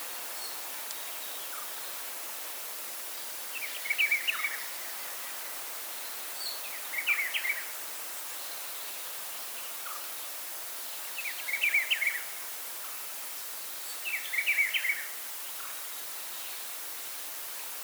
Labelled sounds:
Rufous-browed Peppershrike (Cyclarhis gujanensis)
- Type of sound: song